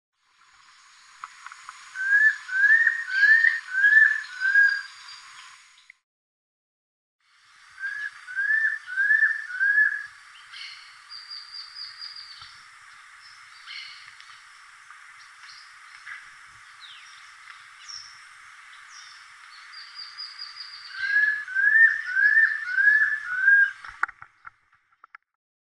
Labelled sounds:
Fasciated Antshrike (Cymbilaimus lineatus)
- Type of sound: song
- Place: Pipeline Road, Panama
- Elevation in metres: 70
- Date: 2013-08-09